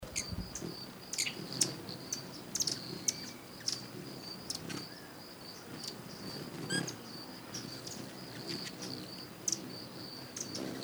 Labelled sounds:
Berylline Hummingbird (Saucerottia beryllina)
- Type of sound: call, flight call, another type of high-pitched call, high call
- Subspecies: viola
- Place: Portal, Arizona, United States
- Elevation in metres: 1400
- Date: 2013-06-03 19:13